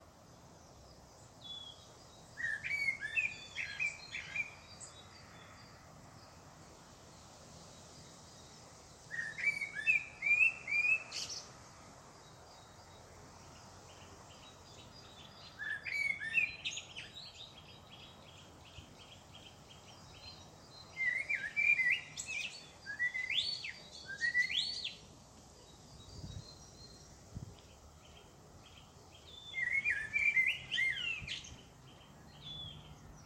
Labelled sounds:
Common Blackbird (Turdus merula)
- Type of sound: song
- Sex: male
- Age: adult
- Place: Lillsjön Norra Djurgården, Stockholm municipality, Sweden
- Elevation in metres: 0
- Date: 2022-05-16 07:30